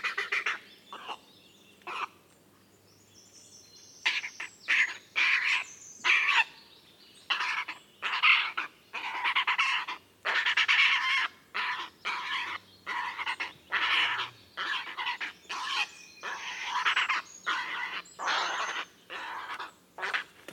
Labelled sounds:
Grey Heron (Ardea cinerea)